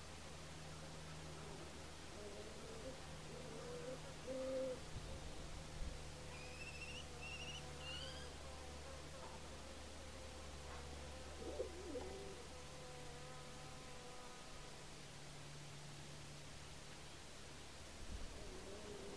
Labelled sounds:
Common Kestrel (Falco tinnunculus)
- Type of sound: call